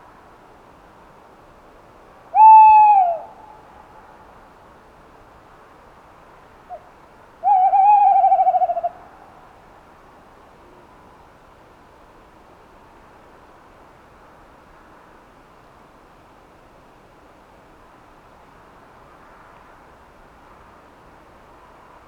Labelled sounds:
Tawny Owl (Strix aluco)
- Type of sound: song